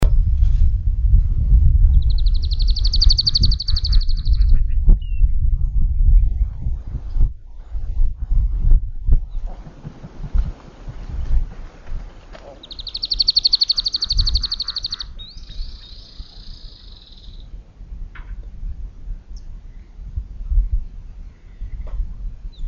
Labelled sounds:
Long-tailed Cinclodes (Cinclodes pabsti)
- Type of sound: song
- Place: campos outside PN Aparados da Serra, Brazil
- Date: 2005-09-04 09:00